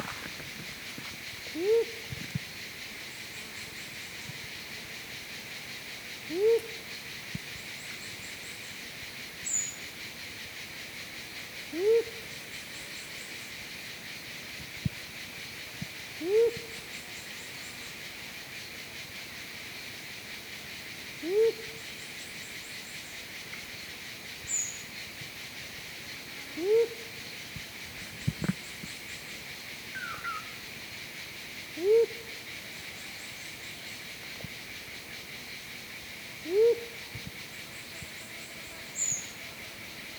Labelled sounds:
Whooping Motmot (Momotus subrufescens)
- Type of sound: song
- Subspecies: subrufescens
- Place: Mana Dulce, Cundinamarca, Colombia
- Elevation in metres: 380
- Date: 2020-03-04 06:00